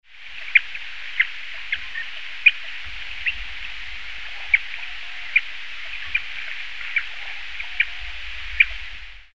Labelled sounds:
Silvery Grebe (Podiceps occipitalis)
- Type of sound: song
- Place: Laguna Leleque, Chubut, Argentina